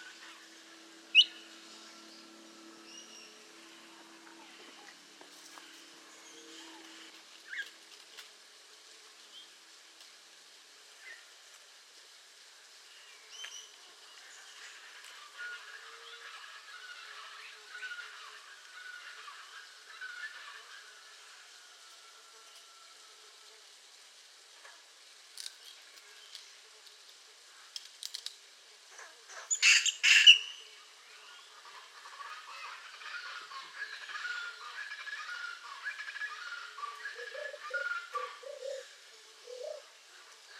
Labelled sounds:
Mexican Cacique (Cassiculus melanicterus)
- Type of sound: call